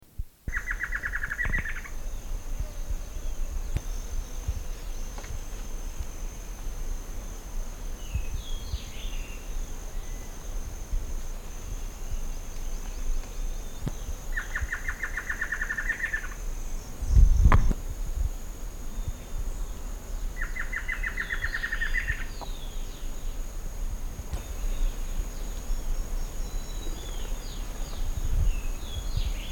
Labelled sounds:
Chapman's Antshrike (Thamnophilus zarumae)
- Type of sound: song
- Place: El Limo, Loja, Ecuador
- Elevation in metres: 1000
- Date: 2005-04-20 16:00